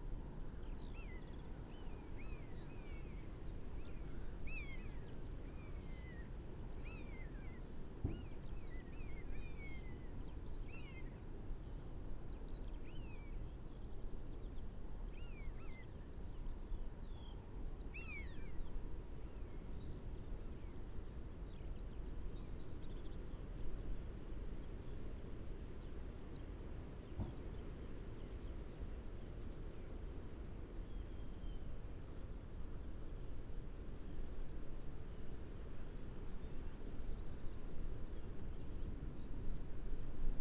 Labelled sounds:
Common Buzzard (Buteo buteo)